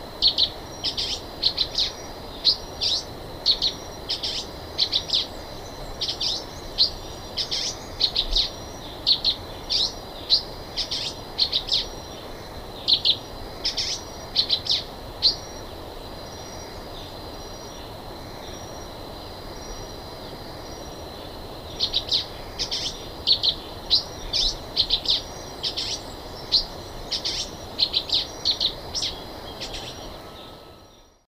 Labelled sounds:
Silver-beaked Tanager (Ramphocelus carbo)
- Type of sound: song